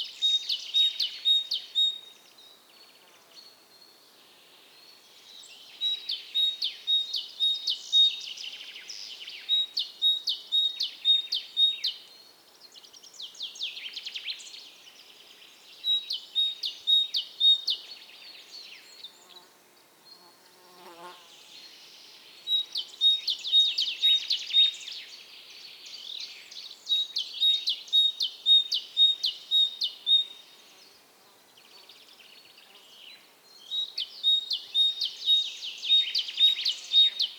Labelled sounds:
Great Tit (Parus major)
- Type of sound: song